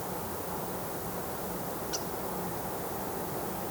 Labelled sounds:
Common Starling (Sturnus vulgaris)
- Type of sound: nocturnal flight call
- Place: Amersfoort, Amersfoort, Utrecht, Netherlands
- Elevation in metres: 30
- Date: 2021-04-21 00:55
- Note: any suggestion?